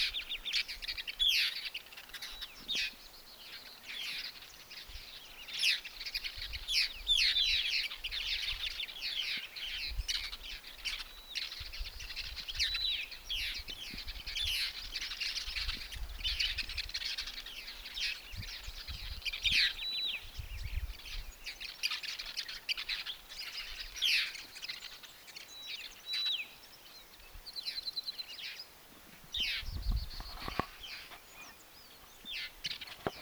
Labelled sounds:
South African Cliff Swallow (Petrochelidon spilodera)
- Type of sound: call